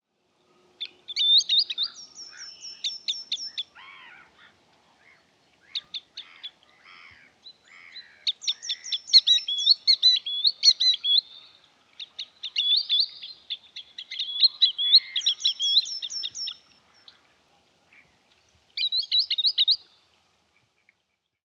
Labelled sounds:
Green Sandpiper (Tringa ochropus)
- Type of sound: flight call, song
- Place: Bådahällan, Umeå Municipality, Västerbotten County, Sweden
- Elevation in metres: 0
- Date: 2023-04-18 14:00